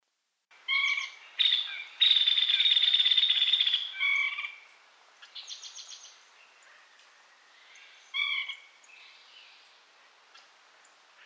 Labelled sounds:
White-breasted Nuthatch (Sitta carolinensis)
- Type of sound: begging call, call
- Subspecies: aculeata
- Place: Middle Peak, San Diego, California, United States
- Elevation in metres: 1500
- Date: 2000-06-11